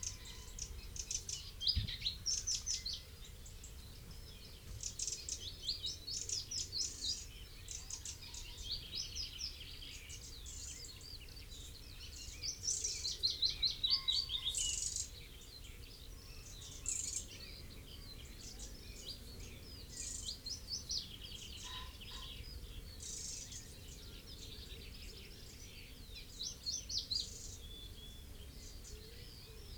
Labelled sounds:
Willow Warbler (Phylloscopus trochilus)